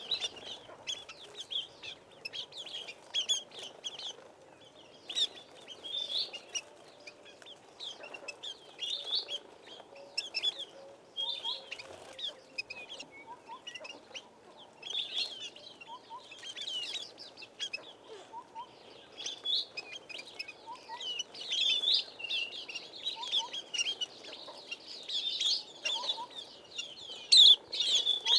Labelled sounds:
Cape White-eye (Zosterops virens)
- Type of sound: call